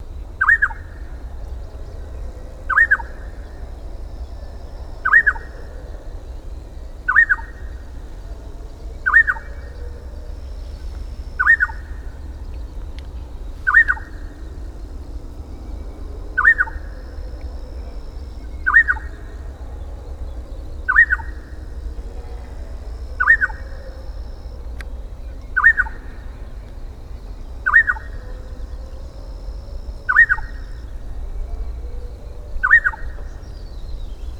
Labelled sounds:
Black-necklaced Scimitar Babbler (Erythrogenys erythrocnemis)
- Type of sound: song
- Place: 田寮洋濕地, New Taipei City, Taiwan
- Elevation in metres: 20
- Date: 2023-02-17 07:53